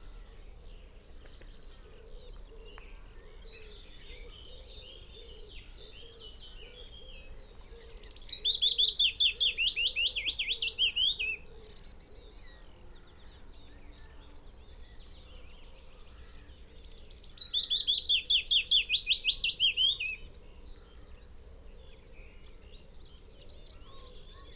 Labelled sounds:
Willow Warbler (Phylloscopus trochilus)
- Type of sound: song